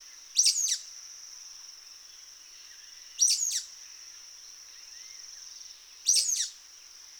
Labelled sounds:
Sulphur-bellied Flycatcher (Myiodynastes luteiventris)
- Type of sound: song
- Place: Benito Juarez Park (near San Pedro Huamelula), San Pedro Huamelula, Oaxaca, Mexico
- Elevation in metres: 80
- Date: 2013-07-31 15:15